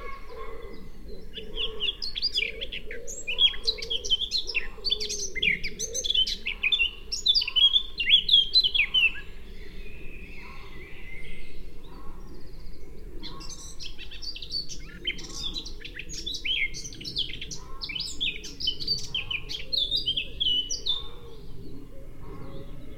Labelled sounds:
Eurasian Blackcap (Sylvia atricapilla)
- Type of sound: song